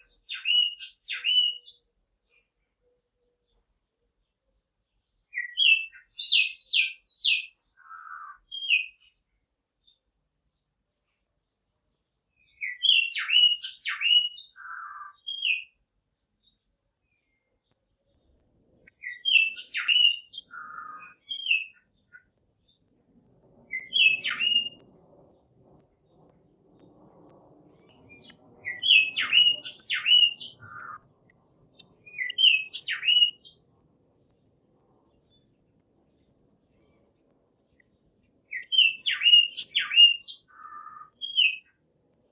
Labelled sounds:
Blue Mockingbird (Melanotis caerulescens)
- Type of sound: song